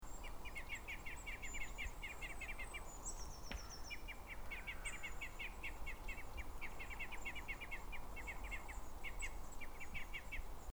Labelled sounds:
Red Crossbill (Loxia curvirostra)
- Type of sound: call
- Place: Great Britain, Northamptonshire, England, United Kingdom
- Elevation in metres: 80
- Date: 2021-01-03 08:30
- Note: Calls from part of feeding flock of c40 birds